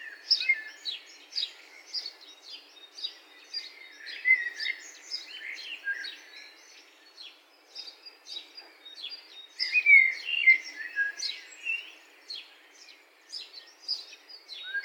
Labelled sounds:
House Sparrow (Passer domesticus)